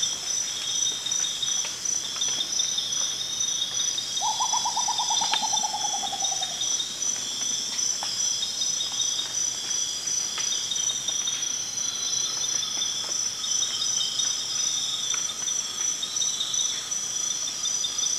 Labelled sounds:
Rufous Potoo (Nyctibius bracteatus)
- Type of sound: song